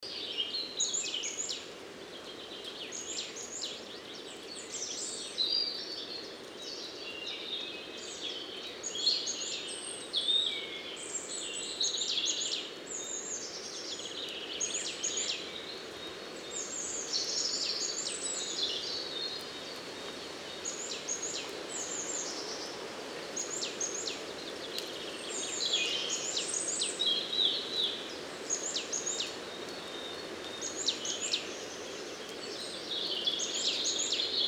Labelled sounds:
Marsh Tit (Poecile palustris)
- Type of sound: call
- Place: Arrondissement de Fougères-Vitré (near Marpiré), Ille-et-Vilaine, Brittany, France
- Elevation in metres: 80
- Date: 2022-04-30 11:00